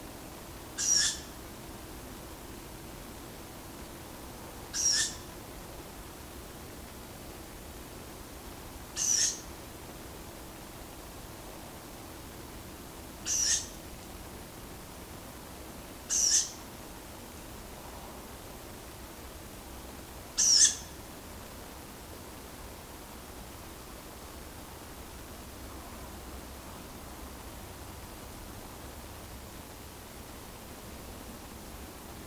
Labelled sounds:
Tawny Owl (Strix aluco)
- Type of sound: begging call